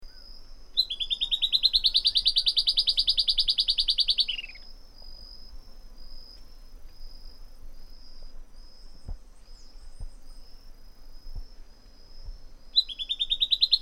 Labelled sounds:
Silvered Antbird (Sclateria naevia)
- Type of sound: song
- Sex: female, male
- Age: adult
- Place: Fazenda Fartura, Santana do Araguaia, Pará, Brazil
- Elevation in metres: 190
- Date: 2022-05-26 08:55